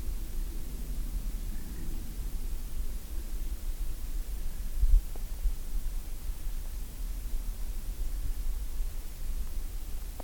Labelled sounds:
Great Horned Owl (Bubo virginianus)
- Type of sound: song